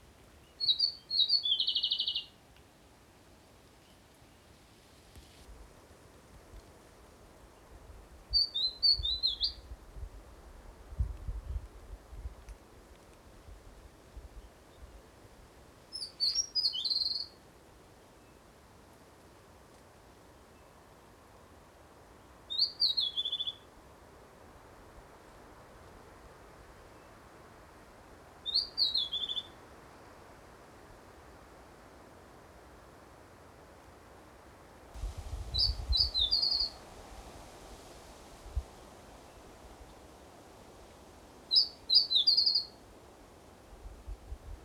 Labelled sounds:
White-spectacled Warbler (Phylloscopus intermedius)
- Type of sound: song
- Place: Emei Peak, Sanming, Fujian, China
- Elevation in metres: 1500
- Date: 2023-06-20 07:00